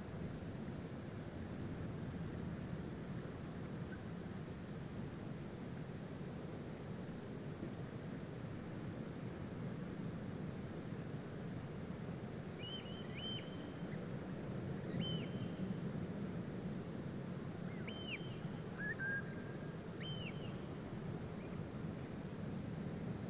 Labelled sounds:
Redwing (Turdus iliacus)
- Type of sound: nocturnal flight call